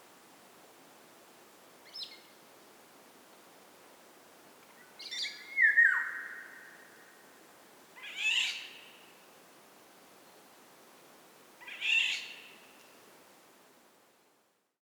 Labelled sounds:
Eurasian Golden Oriole (Oriolus oriolus)